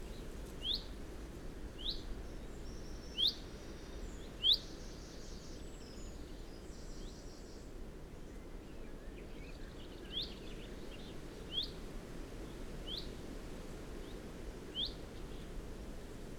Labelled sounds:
Common Chaffinch (Fringilla coelebs)
- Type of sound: call